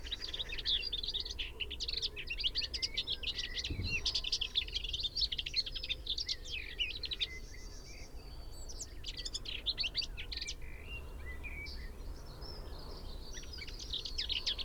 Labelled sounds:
Lesser Whitethroat (Curruca curruca)
- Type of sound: song
- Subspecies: curruca
- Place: Ryedale District (near West Lutton), North Yorkshire, England, United Kingdom
- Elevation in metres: 100
- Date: 2018-05-01 05:56